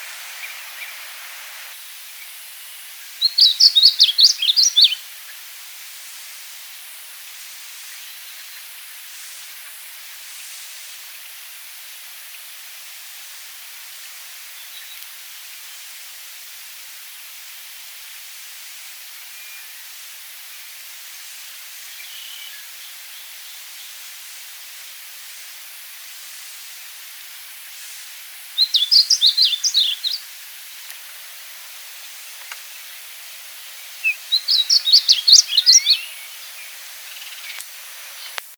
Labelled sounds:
Painted Bunting (Passerina ciris)
- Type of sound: song